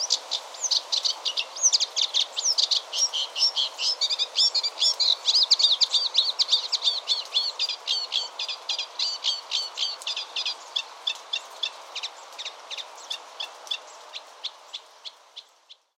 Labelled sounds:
Eurasian Reed Warbler (Acrocephalus scirpaceus)
- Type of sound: song